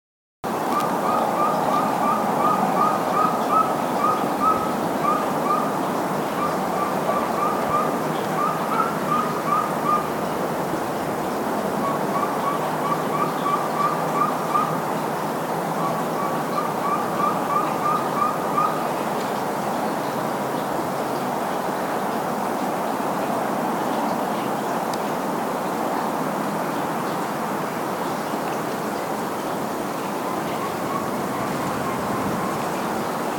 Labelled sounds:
Northern Saw-whet Owl (Aegolius acadicus)